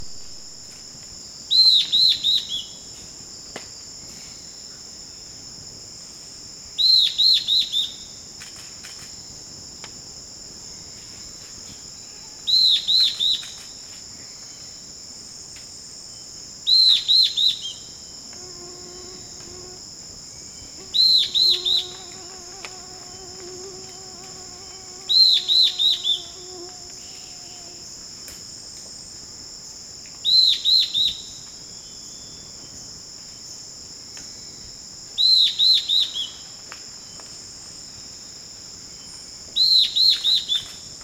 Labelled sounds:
Euler's Flycatcher (Lathrotriccus euleri)
- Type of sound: song
- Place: San Juan de Yanayacu, Loreo, Peru
- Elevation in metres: 100
- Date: 2014-10-16 08:00